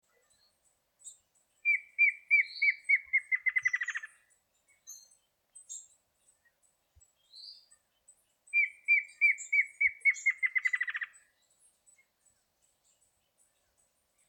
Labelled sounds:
Plain Antvireo (Dysithamnus mentalis)
- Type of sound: song
- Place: Paranapiacaba, Santo André, São Paulo State, Brazil
- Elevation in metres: 850
- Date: 2018-06-23 07:30